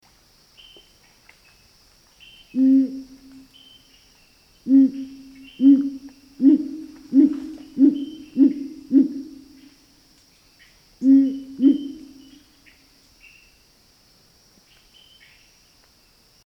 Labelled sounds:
Vermiculated Fishing Owl (Scotopelia bouvieri)
- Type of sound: song
- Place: Kalwelwa (main forest), Northwestern Province, Zambia
- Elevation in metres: 1400
- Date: 2021-12-13 05:00